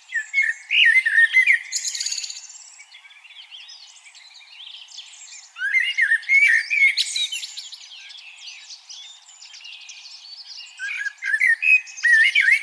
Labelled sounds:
Common Blackbird (Turdus merula)
- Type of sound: song